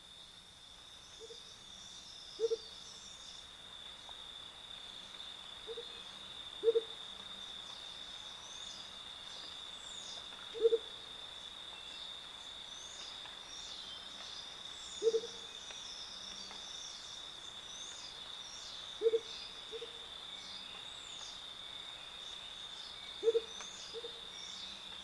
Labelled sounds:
Andean Motmot (Momotus aequatorialis)
- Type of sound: song
- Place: Parque Regional Barbas-Bremen, Filandia, Quindio. Sector Bremen-Buenos Aires, Colombia
- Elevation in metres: 1900
- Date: 2009-04-07 05:55
- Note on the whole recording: One bird perched in a branch, 6 meters to ground Habitat: Secondary forest border near to La Popa Weather: Sunny and clear Code: OHM056B1524 Momotus aequatorialis Equipment: Marantz PMD 222 with Sennheiser ME 66, TDK 60 SA-II